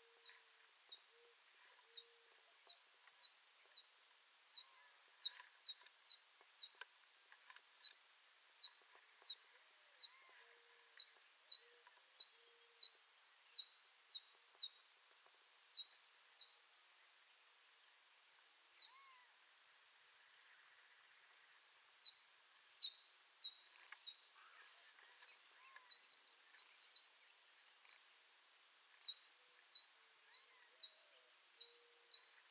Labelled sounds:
Abert's Towhee (Melozone aberti)